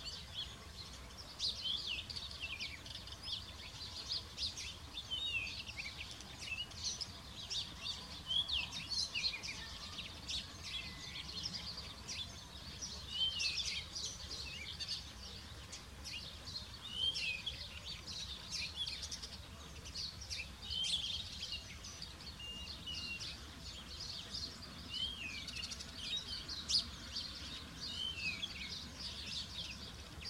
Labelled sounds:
Black Scrub Robin (Cercotrichas podobe)
- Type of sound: song